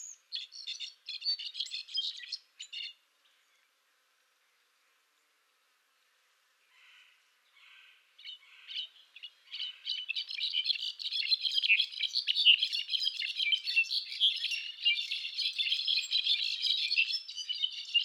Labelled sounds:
Brown-backed Solitaire (Myadestes occidentalis)
- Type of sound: song